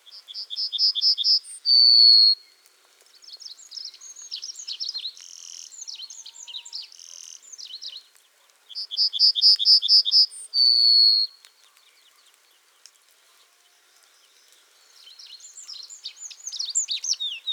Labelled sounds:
Pine Bunting (Emberiza leucocephalos)
- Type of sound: song
- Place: Kabansky District, Buryatiya Republits, Russian Federation
- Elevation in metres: 460
- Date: 2019-06-22 05:00